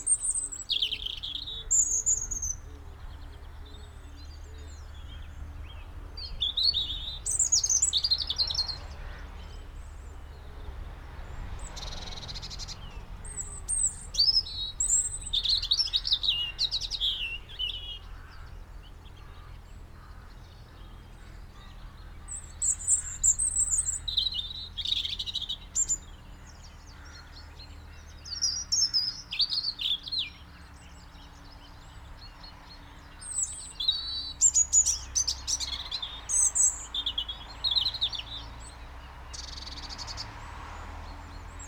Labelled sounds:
European Robin (Erithacus rubecula)
- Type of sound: song